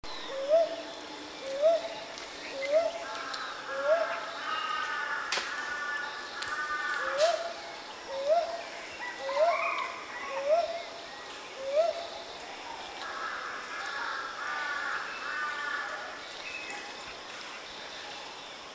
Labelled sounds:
Brown Hawk-Owl (Ninox scutulata)
- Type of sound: song
- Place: Nameri Eco Camp, Potasali, Assam, India
- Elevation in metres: 80
- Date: 2017-02-26 05:45